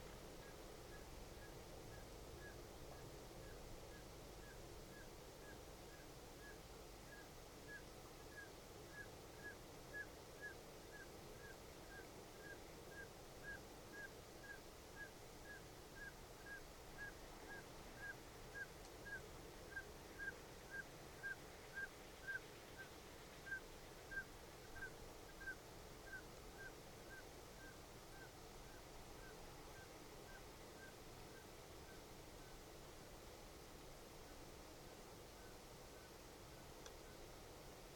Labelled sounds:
Common Scoter (Melanitta nigra)
- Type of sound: nocturnal flight call
- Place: County Cork, Ireland
- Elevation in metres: 0
- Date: 2020-10-01 01:30